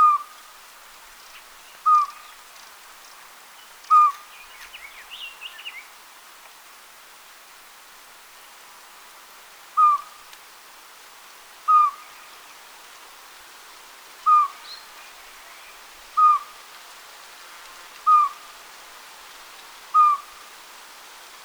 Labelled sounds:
Baja Pygmy Owl (Glaucidium hoskinsii)
- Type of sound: call